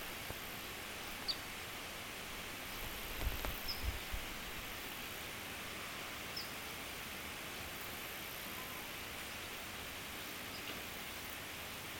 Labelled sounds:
Ortolan Bunting (Emberiza hortulana)
- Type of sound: call, flight call, nocturnal flight call
- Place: Arrondissement de Mulhouse (near Hagenthal-le-Haut), Haut-Rhin, Grand Est, France
- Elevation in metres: 380
- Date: 2023-08-31 00:48